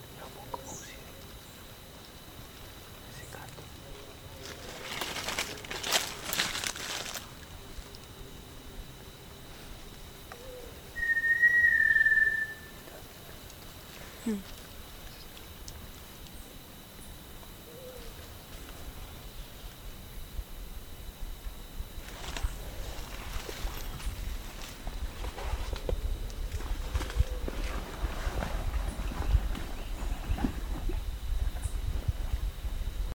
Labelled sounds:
Little Tinamou (Crypturellus soui)
- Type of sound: song